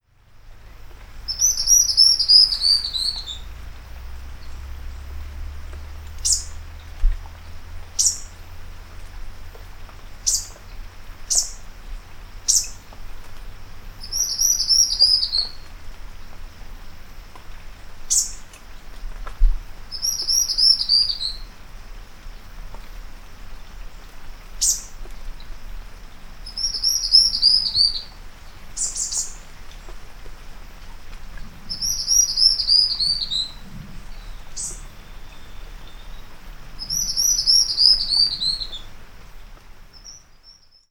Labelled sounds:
Squamate Antbird (Myrmoderus squamosus)
- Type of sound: call, song
- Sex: male
- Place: Praia Grande, Praia Grande, Santa Catarina, Brazil
- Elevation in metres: 280
- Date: 2016-03-10 07:49
- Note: ID 100% certain; filter: noise reduction and amplify (+0.5 dB); Atlantic semideciduous forest; a pair moving around, but mostly the male vocalized; 2m from mic. After the recording, the male made an unknown display. Recorded with ZOOM H5n and Sennheiser ME66 shotgun mic